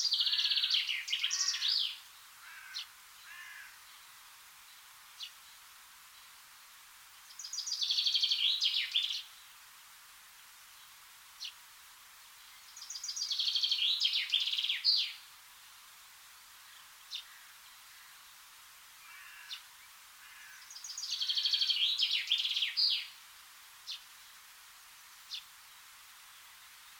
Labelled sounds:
Common Chaffinch (Fringilla coelebs)
- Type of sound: song